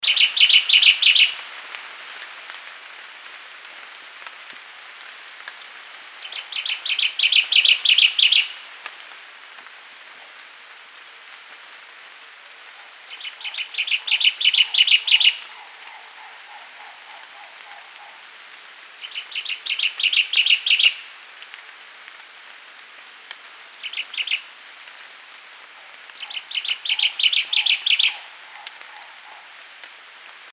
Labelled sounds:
Evergreen Forest Warbler (Bradypterus lopezi)
- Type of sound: song
- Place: Taita Hills, Ngangao Forest, Kenya
- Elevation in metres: 1800
- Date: 2018-12-01 09:24